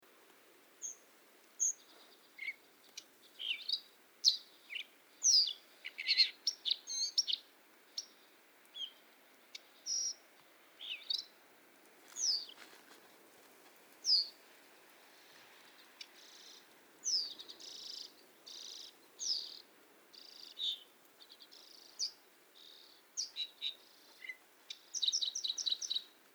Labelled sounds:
Bluethroat (Luscinia svecica)
- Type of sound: song
- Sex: male
- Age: adult
- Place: Folldal, Hedmark, Norway
- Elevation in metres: 900
- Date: 2022-06-03 13:15